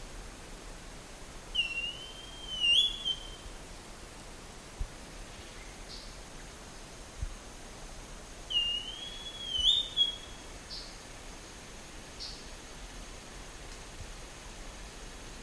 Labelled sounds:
Northern Schiffornis (Schiffornis veraepacis)
- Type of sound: song